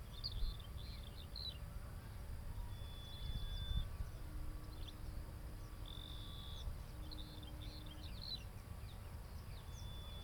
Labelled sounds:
Ashy-crowned Sparrow-Lark (Eremopterix griseus)